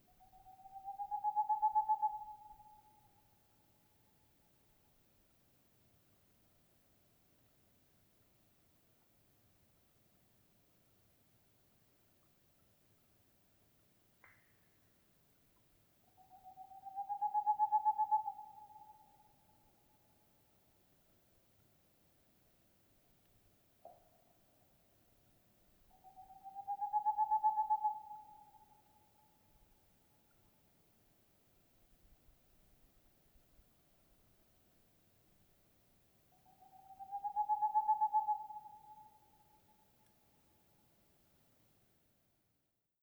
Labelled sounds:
Boreal Owl (Aegolius funereus)
- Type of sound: song